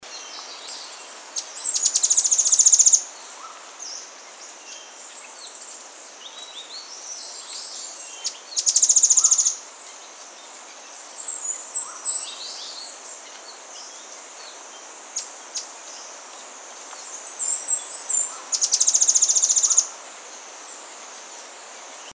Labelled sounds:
Yellow-billed Nuthatch (Sitta solangiae)
- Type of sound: song
- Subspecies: fortior
- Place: east of Ho Tuyen Lam Lake, Dalat Plateau, Lam Ha District, Lâm Đồng, Vietnam
- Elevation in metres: 1500
- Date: 2014-03-08 11:09
- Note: Probabaly same bird as XC201066